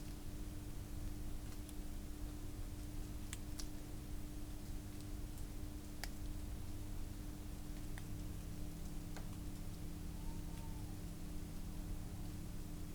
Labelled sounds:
Tawny Owl (Strix aluco)
- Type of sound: call